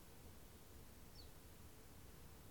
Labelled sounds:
Ortolan Bunting (Emberiza hortulana)
- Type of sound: nocturnal flight call
- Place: Cuenca Alta del Manzanares (near Soto del Real), Madrid, Comunidad de Madrid, Spain
- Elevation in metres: 950
- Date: 2020-09-22 05:30